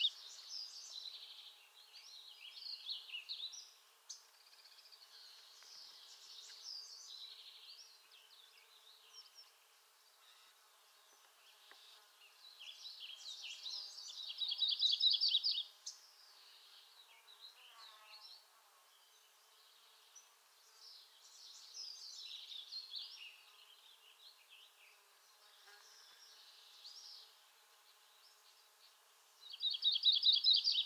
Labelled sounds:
Audubon's Warbler (Setophaga auduboni)
- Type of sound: song